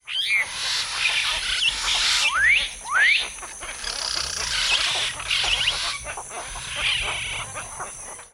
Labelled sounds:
Oriole Blackbird (Gymnomystax mexicanus)
- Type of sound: song
- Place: Los Llanos, Apure, Venezuela
- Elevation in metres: 90
- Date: 2011-04-20 00:00